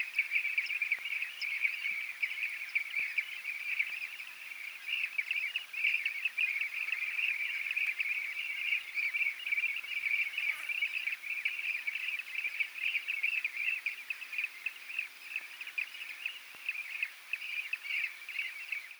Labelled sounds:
Blue-cheeked Bee-eater (Merops persicus)
- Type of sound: call